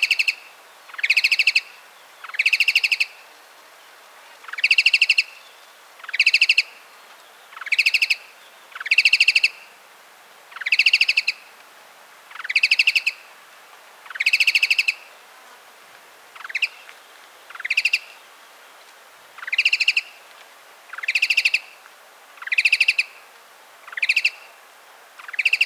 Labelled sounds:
White-throated Babbler (Argya gularis)
- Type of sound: call